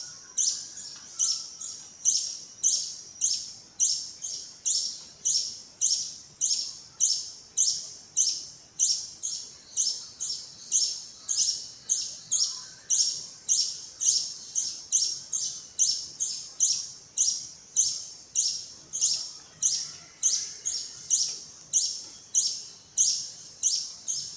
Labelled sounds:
Long-billed Hermit (Phaethornis longirostris)
- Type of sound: song